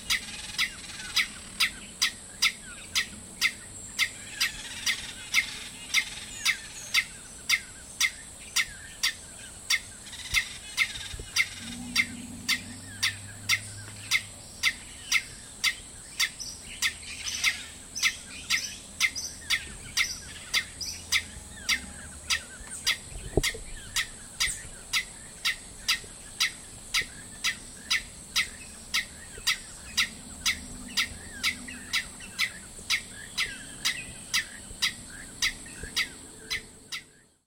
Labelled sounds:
Black-striped Sparrow (Arremonops conirostris)
- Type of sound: alarm call